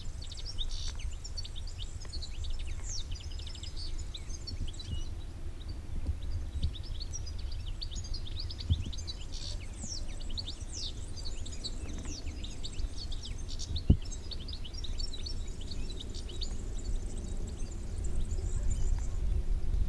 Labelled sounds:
European Goldfinch (Carduelis carduelis)